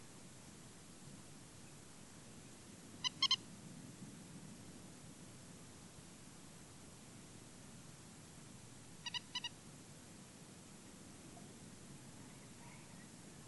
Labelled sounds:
Common Moorhen (Gallinula chloropus)
- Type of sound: nocturnal flight call
- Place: Tacumshin Lake (East End), County Wexford, Ireland
- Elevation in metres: 0
- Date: 2022-04-28 02:00